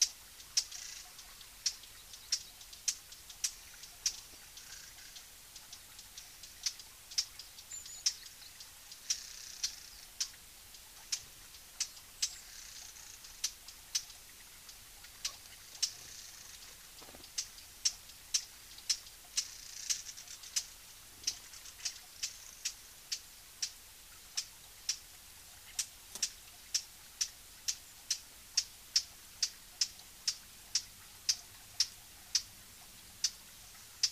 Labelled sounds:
Mistle Thrush (Turdus viscivorus)